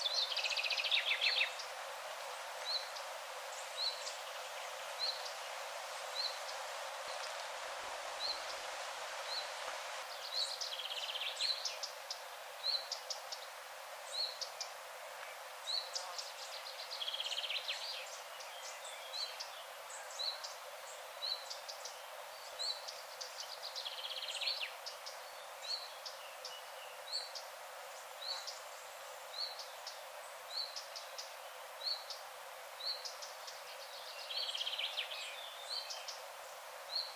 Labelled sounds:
Common Redstart (Phoenicurus phoenicurus)
- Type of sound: call